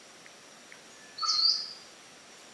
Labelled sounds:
Forest Elaenia (Myiopagis gaimardii)
- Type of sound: call
- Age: adult
- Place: Porto Franco, Maranhão Ecopousada Brasil, Brazil
- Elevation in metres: 280
- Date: 2022-12-02 7:51
- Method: in the hand